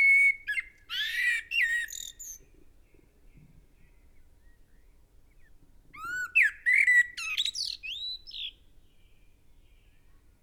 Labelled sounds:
Common Blackbird (Turdus merula)
- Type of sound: song